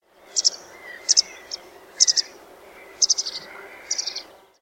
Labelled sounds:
White Wagtail (Motacilla alba)
- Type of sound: flight call
- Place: Appuljärvi, Vehmaa, Vakka-Suomi, Finland
- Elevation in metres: 30
- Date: 2007-06-30 07:00